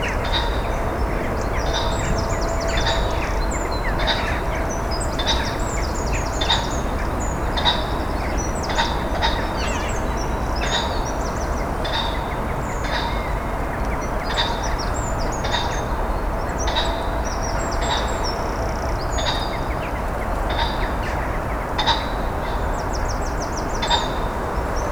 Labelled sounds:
Common Pheasant (Phasianus colchicus)
- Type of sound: alarm call
- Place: Arrondissement Mechelen (near Puurs-Sint-Amands), Antwerpen, Vlaams Gewest, Belgium
- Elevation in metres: 0
- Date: 2023-01-11 08:19